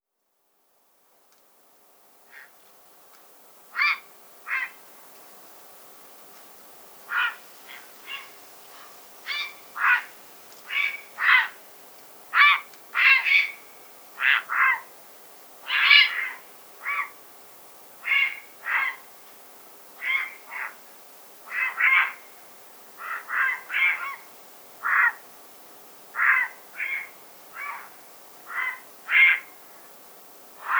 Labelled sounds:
Grey Heron (Ardea cinerea)
- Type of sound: nocturnal flight call
- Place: Ida Gerhard, Netherlands
- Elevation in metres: 10
- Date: 2023-09-05 02:42
- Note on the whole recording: Small flock... I guess 5-8 birds